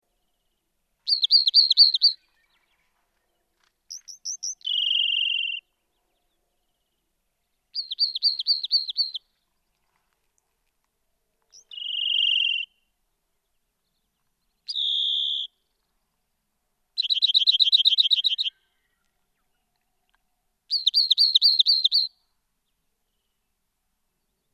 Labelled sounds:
Rock Wren (Salpinctes obsoletus)
- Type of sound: song
- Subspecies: obsoletus
- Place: Cherokee Creek, at the Little Snake River, Moffat Co., Colorado, United States
- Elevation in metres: 1870
- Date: 2012-05-12 05:45
- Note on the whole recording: natural vocalization from a bird singing on the top of some rocky slopes